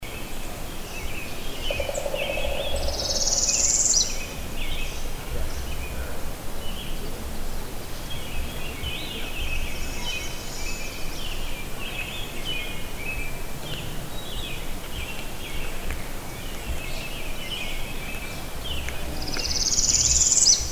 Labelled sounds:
Northern Parula (Setophaga americana)
- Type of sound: song
- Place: Talladega National Forest, Munford, Alabama, United States
- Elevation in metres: 200
- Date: 2009-05-09